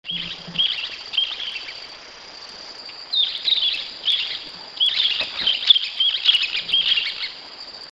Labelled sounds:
Boat-billed Flycatcher (Megarynchus pitangua)
- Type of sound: call
- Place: Bairro do Jaceguava, São Paulo, SP, Brazil
- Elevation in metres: 760
- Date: 2008-03-16 07:25